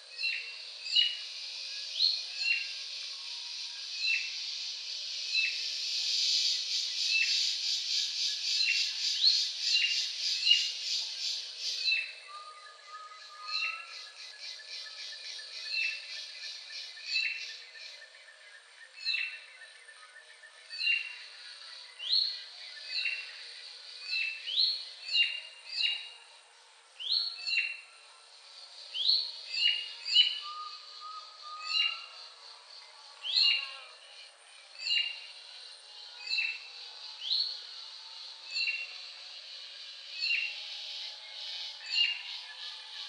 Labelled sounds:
Hauxwell's Thrush (Turdus hauxwelli)
- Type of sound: song